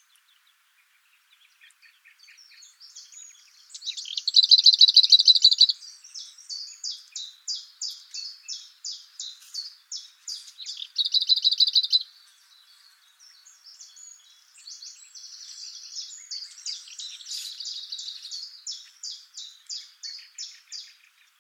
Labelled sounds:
Lesser Whitethroat (Curruca curruca)
- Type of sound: song